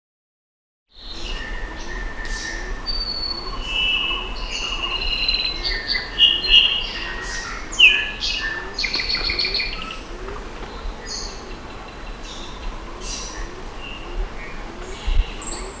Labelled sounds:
Grey-fronted Quail-Dove (Geotrygon caniceps)
- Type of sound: song
- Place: Parque Nacional La Guira, Pinar del Rio, Cuba
- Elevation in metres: 650
- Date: 2002-01-20
- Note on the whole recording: Unseen but consistant with my past experience with this bird. I left this recording pretty well untouched to maintain the long continuity of the dove`s song